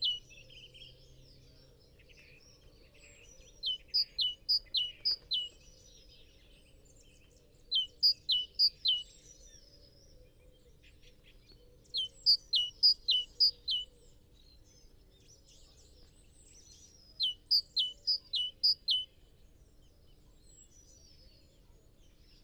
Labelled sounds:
Great Tit (Parus major)
- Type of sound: call